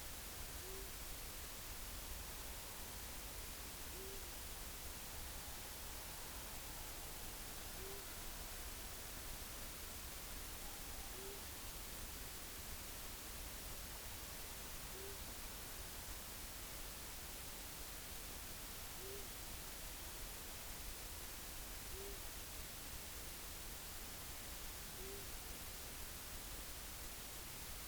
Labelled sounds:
Long-eared Owl (Asio otus)
- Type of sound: song